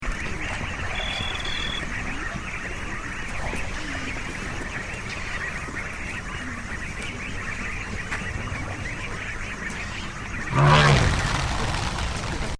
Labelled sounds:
Double-banded Sandgrouse (Pterocles bicinctus)
- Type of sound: call
- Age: adult
- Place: Okaukuejo, Oshana Region, Namibia
- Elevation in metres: 1100
- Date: 2010-07-25 19:00
- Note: This cut ends with an emphatic statement from an elephant. Recorded with Zoom H2 digital recorder in mp3 format; normalized